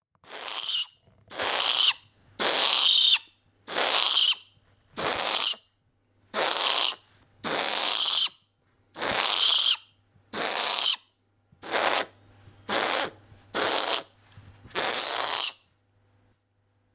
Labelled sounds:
Common Moorhen (Gallinula chloropus)
- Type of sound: alarm call
- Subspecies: chloropus
- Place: Boerderij Meijendel eo, Meijendel, Wassenaar, ZH, Netherlands
- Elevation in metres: 0
- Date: 2016-10-20 22:00
- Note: (horrible!) alarm calls of a trapped and ringed 1st cy bird